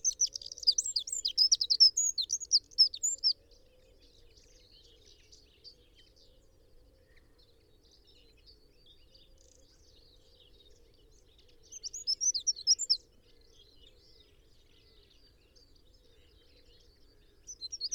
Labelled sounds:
Eurasian Wren (Troglodytes troglodytes)
- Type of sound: song